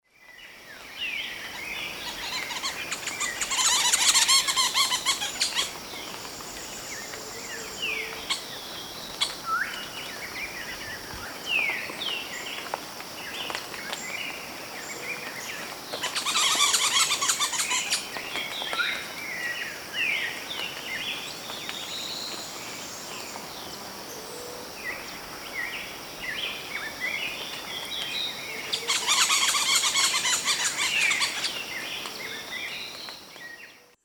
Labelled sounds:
Streaked Flycatcher (Myiodynastes maculatus)
- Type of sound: call
- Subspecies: chapmani
- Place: Loja: 2 km E of Macará, Ecuador
- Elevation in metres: 550